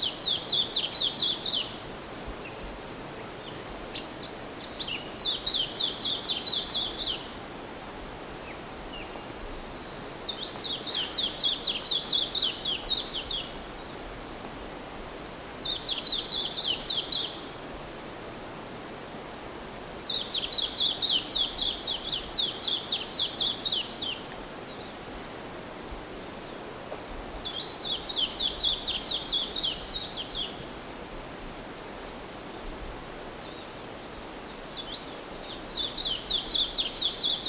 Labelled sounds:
Southern Yellow White-eye (Zosterops anderssoni)
- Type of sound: song